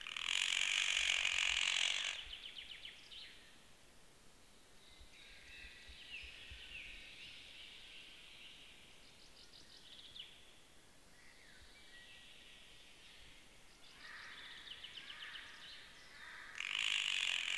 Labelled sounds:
Spotted Nutcracker (Nucifraga caryocatactes)